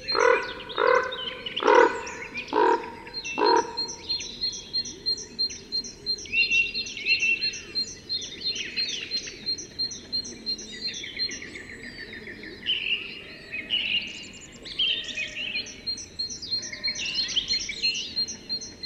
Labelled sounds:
Northern Raven (Corvus corax)